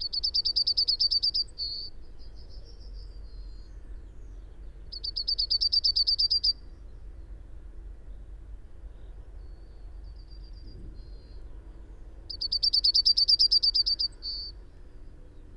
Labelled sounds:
Yellowhammer (Emberiza citrinella)
- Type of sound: song